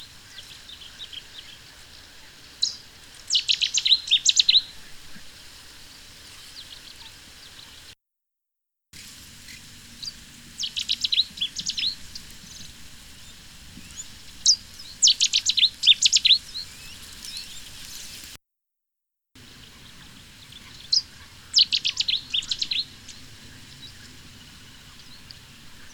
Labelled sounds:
Cetti's Warbler (Cettia cetti)
- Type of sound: song
- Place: Saint-Vigor-d'Ymonville, Seine-Maritime, Normandie, France
- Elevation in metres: 0
- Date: 2019-04-20 19:00
- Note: Tascam DR05 et Wildtronics parabole. RNN76